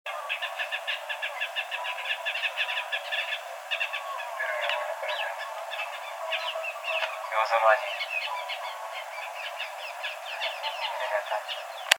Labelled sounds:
Colombian Mountain Grackle (Macroagelaius subalaris)
- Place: Soata (Reserva de Aves para Amazilia castaneiventris y Macroagelaius), Colombia
- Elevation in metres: 2500
- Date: 2011-03-13 13:00